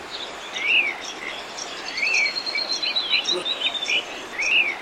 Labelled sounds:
Plumbeous Rail (Pardirallus sanguinolentus)
- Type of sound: song
- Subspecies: simonsi
- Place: Encañada, Cajamarca, Peru
- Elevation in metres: 3200
- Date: 2014-05-16 06:00